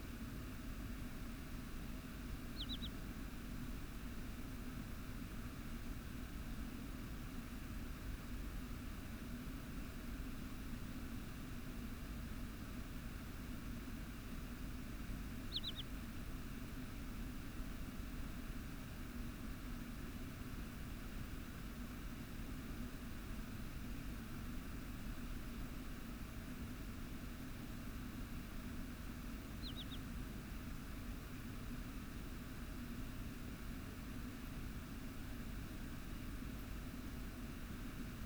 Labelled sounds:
Wood Sandpiper (Tringa glareola)
- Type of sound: nocturnal flight call